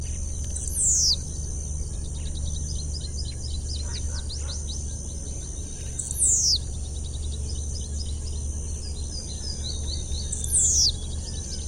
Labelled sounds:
Blue-black Grassquit (Volatinia jacarina)
- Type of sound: song
- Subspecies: splendens
- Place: Ixhuatlan del Sureste, Veracruz, Mexico
- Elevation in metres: 30
- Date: 2015-08-01 07:00
- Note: wildtronics, male jumping